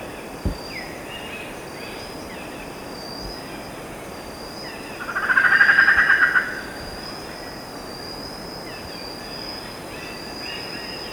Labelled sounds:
Germain's Peacock-Pheasant (Polyplectron germaini)
- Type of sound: call